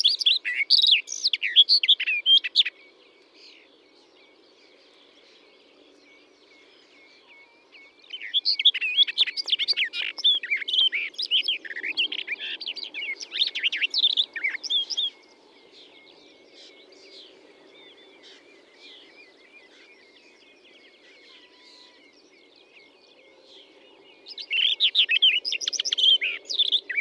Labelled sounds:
Barred Warbler (Curruca nisoria)
- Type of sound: song